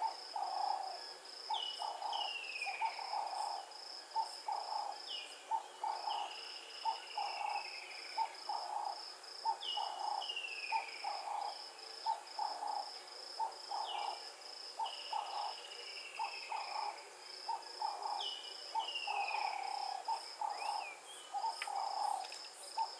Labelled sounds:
Ring-necked Dove (Streptopelia capicola)
- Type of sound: call